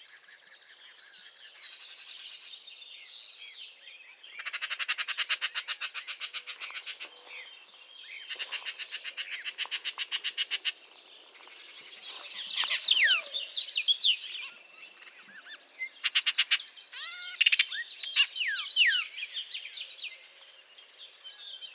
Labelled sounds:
Bullock's Oriole (Icterus bullockii)